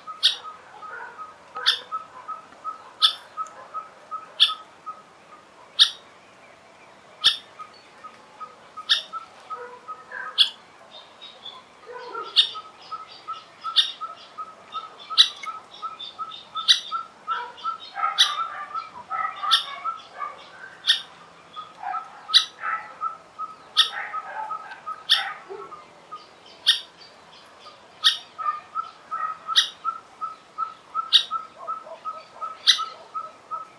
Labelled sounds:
Little Woodpecker (Veniliornis passerinus)
- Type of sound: call